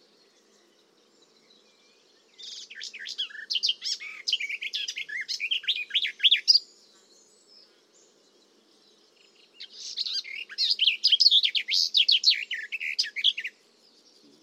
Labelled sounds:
Garden Warbler (Sylvia borin)